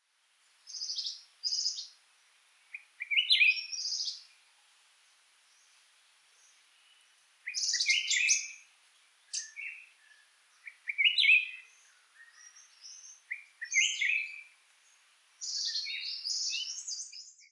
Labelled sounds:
Bar-winged Flycatcher-shrike (Hemipus picatus)
- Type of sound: call
- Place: Phou Phamarn Rock View Point, Phou Hin Poun NPA, Khammouane, Laos
- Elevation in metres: 480
- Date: 2022-02-28 06:30